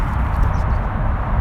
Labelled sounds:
Buff-bellied Pipit (Anthus rubescens)
- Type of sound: flight call
- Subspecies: japonicus
- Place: Los Angeles, Los Angeles County, California, United States
- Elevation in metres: 140
- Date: 2022-11-23 12:00